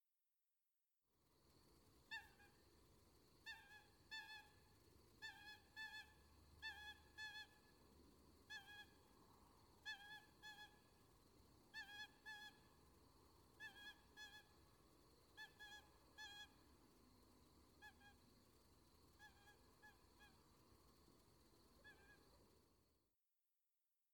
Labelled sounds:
Eurasian Coot (Fulica atra)
- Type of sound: Nocturnal flight call, flight call
- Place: Plouhinec, Morbihan, Bretagne, France
- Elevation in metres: 20
- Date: 2019-05-01 23:00
- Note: Night flight call / stereo parabolic microphone (EM172) / Fostex FR2-LE